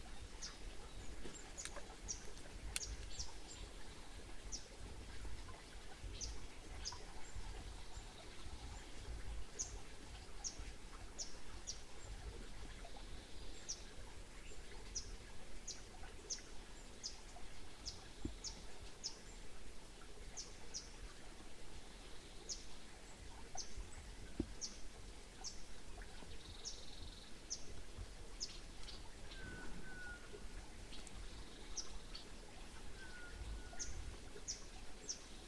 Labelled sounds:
Banded Prinia (Prinia bairdii)
- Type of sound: call
- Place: Bufumbira (near Bwanjebe), Wilaya ya Kisoro, Mkoa wa Magharibi, Uganda
- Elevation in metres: 2800
- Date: 2005-11-20 12:00
- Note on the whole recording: No modification. The fuller "tchip" calls belong to Prinia bairdii. No exact coordinates, on the way to the gorge on Mt. Sabinyo